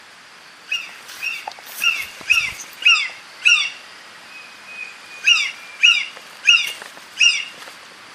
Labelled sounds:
Azure Jay (Cyanocorax caeruleus)
- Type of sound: call
- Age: adult
- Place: São Francisco do Sul, Estrada Eduardo Ledoux, Santa Catarina, Brazil
- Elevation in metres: 20
- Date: 2022-05-15 8:01